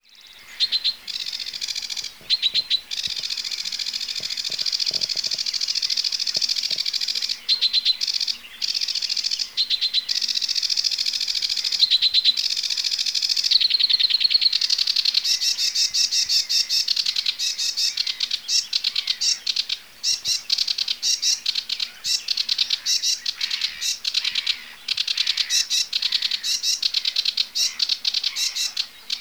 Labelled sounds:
Sedge Warbler (Acrocephalus schoenobaenus)
- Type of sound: song
- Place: Siikalahti, Parikkala, South Karelia, Finland
- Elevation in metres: 70
- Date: 2018-06-09 05:52